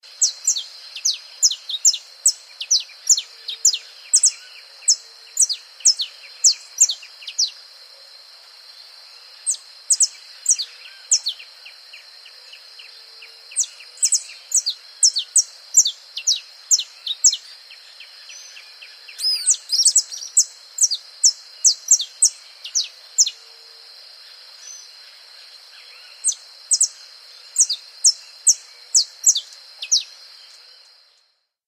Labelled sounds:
Saffron Finch (Sicalis flaveola)
- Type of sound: song
- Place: Reserva Ecológica de Guapi Açu (REGUA), RJ, Brazil
- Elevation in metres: 30
- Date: 2015-11-22 07:00